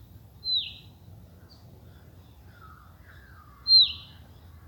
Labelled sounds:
Rufous Whistler (Pachycephala rufiventris)
- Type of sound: call
- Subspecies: rufiventris
- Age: adult
- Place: Aspley, Brisbane City, Queensland, Australia
- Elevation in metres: 30
- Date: 2020-05-01 07:29
- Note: two clear single notes